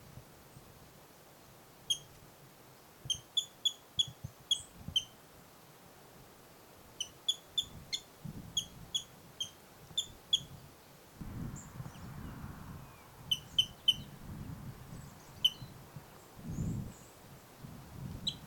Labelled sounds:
Water Rail (Rallus aquaticus)
- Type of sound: call